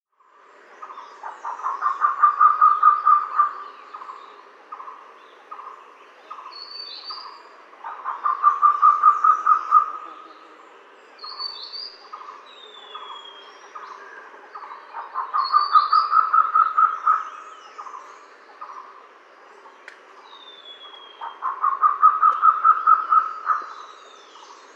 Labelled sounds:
Grey Peacock-Pheasant (Polyplectron bicalcaratum)
- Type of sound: call
- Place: Eagle Nest, Sessni area and lower, Arrunachal Pradesh, India
- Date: 2018-04-02 08:00